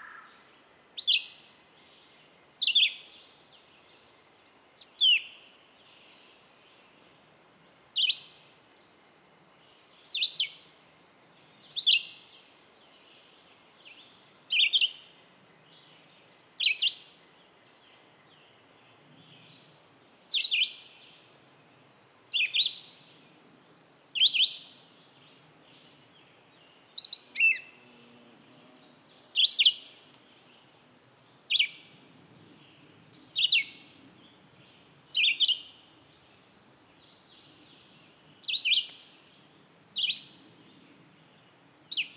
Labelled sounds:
Red-eyed Vireo (Vireo olivaceus)
- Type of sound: song